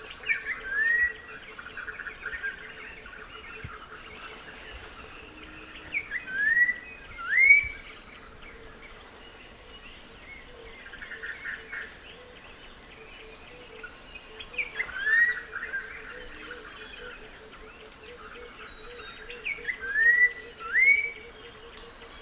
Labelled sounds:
Tanzanian Illadopsis (Illadopsis distans)
- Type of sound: song